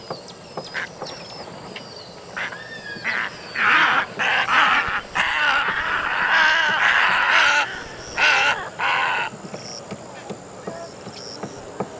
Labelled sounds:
Intermediate Egret (Ardea intermedia)
- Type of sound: call
- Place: Homa Bay Town (near Homa Bay), Asego, Homa Bay County, Kenya
- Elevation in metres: 1100
- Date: 2023-05-29 06:30